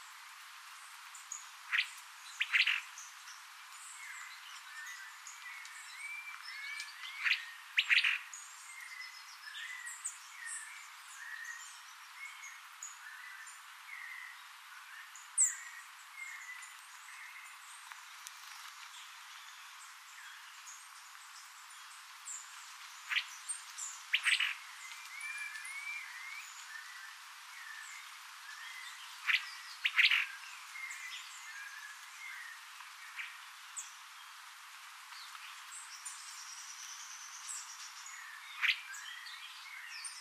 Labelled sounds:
Olivaceous Elaenia (Elaenia mesoleuca)
- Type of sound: call
- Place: Itatiaia National Park - Agulhas Negras road, Brazil
- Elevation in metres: 1300
- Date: 2015-10-06 08:30